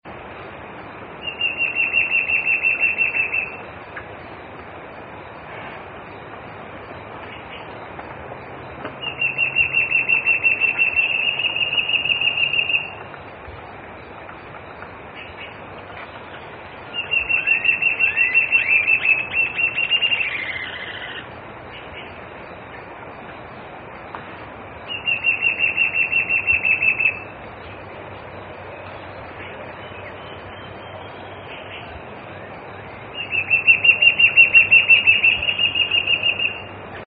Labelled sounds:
East Amazonian Fire-eye (Pyriglena leuconota)
- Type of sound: canto
- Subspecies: pernambucensis
- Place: Mata do Pau Ferro, Areia-PB, Paraíba, Brazil
- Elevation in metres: 630
- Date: 2014-06-03 16:45